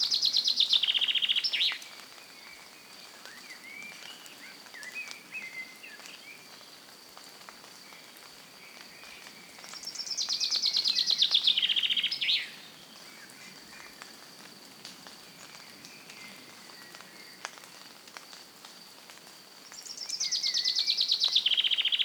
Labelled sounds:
Common Chaffinch (Fringilla coelebs)
- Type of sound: song